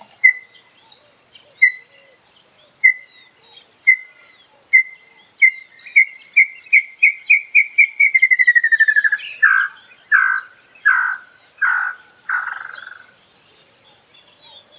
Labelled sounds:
Small-billed Tinamou (Crypturellus parvirostris)
- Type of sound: song
- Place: Reserva do Setor Sítio de Recreio Caraíbas-Goiânia, Goiás, Brazil
- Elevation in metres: 750
- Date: 2022-02-20 6:54